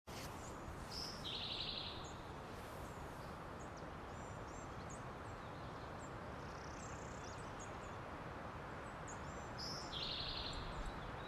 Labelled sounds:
Eastern Towhee (Pipilo erythrophthalmus)
- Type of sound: song
- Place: Hillsboro, Jones County, Georgia, United States
- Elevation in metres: 130
- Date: 2018-04-04 13:00